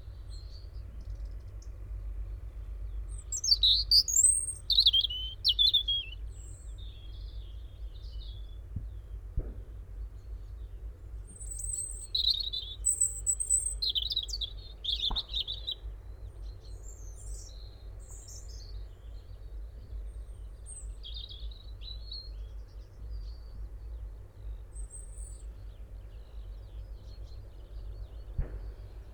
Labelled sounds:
European Robin (Erithacus rubecula)
- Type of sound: song